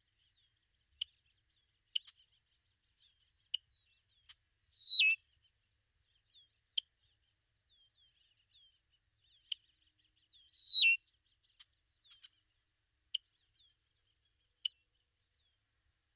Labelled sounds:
Red-winged Blackbird (Agelaius phoeniceus)